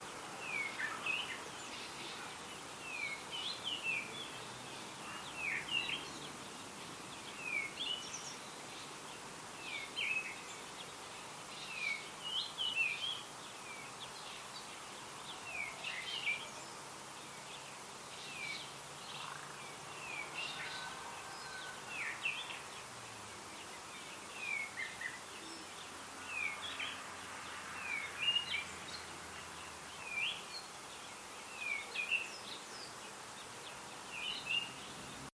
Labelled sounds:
Cape Robin-Chat (Cossypha caffra)
- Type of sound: song
- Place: Barkly East (near Rhodes), Drakensberg District, Eastern Cape, South Africa
- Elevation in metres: 1800
- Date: 2016-03-21 06:00
- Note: Bird heard singing from a row of tall trees during the dawn chorus